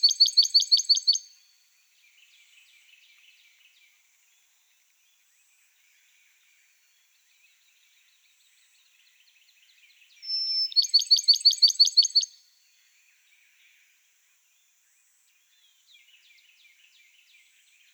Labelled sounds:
Bachman's Sparrow (Peucaea aestivalis)
- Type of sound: song